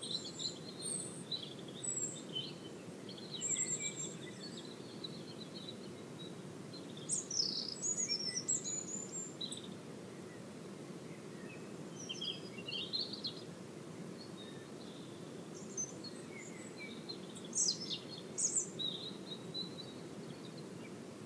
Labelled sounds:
European Robin (Erithacus rubecula)